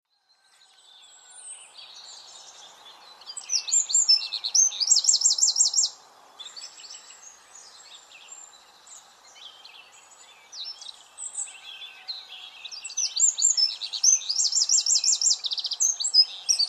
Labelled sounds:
Eurasian Wren (Troglodytes troglodytes)
- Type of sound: song
- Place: Margem do Rio Minho, Vila Nova de Cerveira, Viana do Castelo, Portugal
- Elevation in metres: 0
- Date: 2020-02-15 06:53